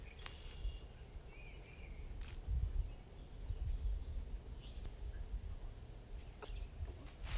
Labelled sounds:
Alder Flycatcher (Empidonax alnorum)
- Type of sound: song
- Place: Holly Springs, Marshall County, Mississippi, United States
- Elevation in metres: 130
- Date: 2020-05-11 02:00
- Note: I first observed an empid that struck me as a potential candidate for either WIFL or ALFL, so I began recording in hopes that I could capture audio. Seconds later, I captured the feee-BEEE-o song twice